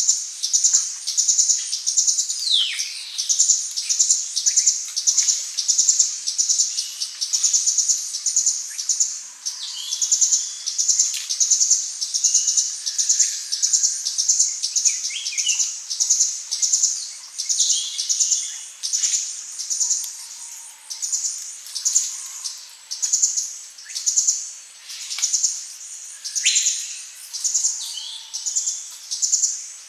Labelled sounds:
Fire-breasted Flowerpecker (Dicaeum ignipectus)
- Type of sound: call